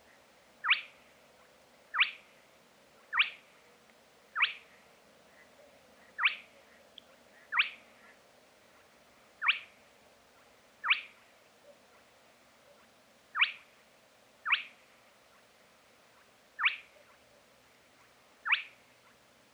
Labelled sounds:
Spotted Crake (Porzana porzana)
- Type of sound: song